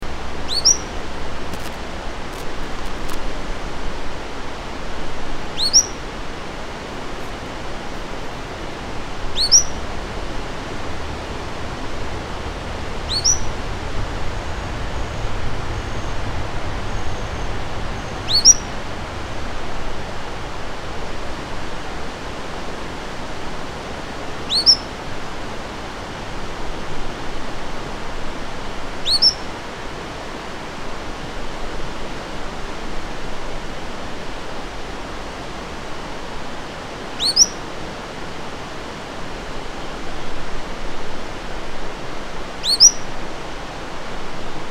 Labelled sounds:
Cordilleran Flycatcher (Empidonax occidentalis)
- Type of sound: call
- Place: Rico Hot Springs, Rico, Dolores County, Colorado, United States
- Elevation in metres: 2700
- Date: 2016-06-29 10:10
- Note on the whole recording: Repetitious calls from bird in riparian-type woods near Dolores River